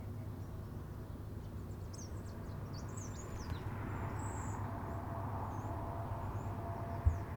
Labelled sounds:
Eastern Kingbird (Tyrannus tyrannus)
- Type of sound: call
- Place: Cut Bank, Glacier County, Montana, United States
- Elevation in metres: 1100
- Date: 2016-08-16 07:10